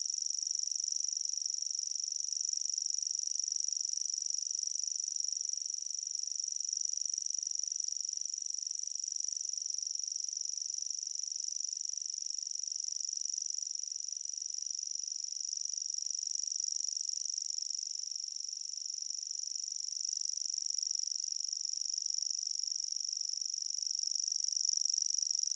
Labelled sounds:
Common Grasshopper Warbler (Locustella naevia)
- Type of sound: song